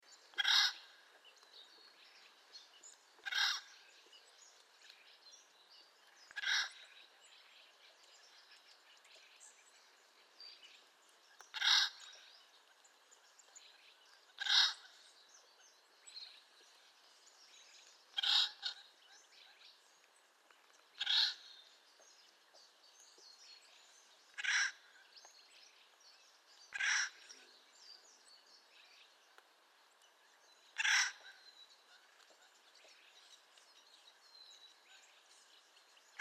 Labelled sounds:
Acorn Woodpecker (Melanerpes formicivorus)
- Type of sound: call
- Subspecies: formicivorus
- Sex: male
- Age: adult
- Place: Portal, Arizona, United States
- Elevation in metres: 1400
- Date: 2019-09-16 06:50
- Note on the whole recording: male calling from an exposed perch on top of a 4 m yucca stalk; (M. f. aculeata of Phillips et al.)